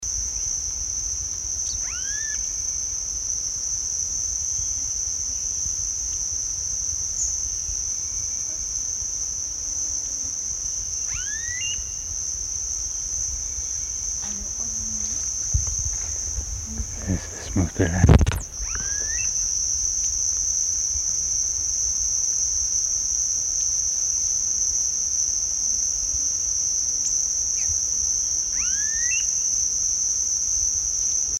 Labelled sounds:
Smooth-billed Ani (Crotophaga ani)
- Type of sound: call
- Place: Magdalena: San Lorenzo ridge, Sierra Nevada de Santa Marta, Colombia
- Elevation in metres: 1200
- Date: 2007-02-15 14:35